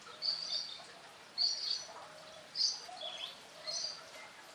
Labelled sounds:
Cobalt-rumped Parrotlet (Forpus xanthopterygius)
- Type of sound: flight call
- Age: adult
- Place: Parque Estadual Altamiro de Moura Pacheco, Goianápolis, Goiás, Brazil
- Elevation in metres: 800
- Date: 2022-08-19 8:53